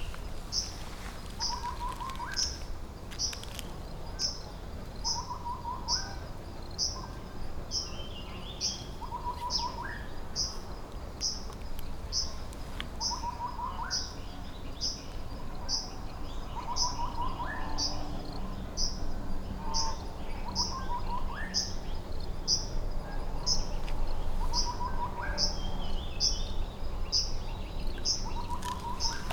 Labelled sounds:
Arctic Warbler (Phylloscopus borealis)
- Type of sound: call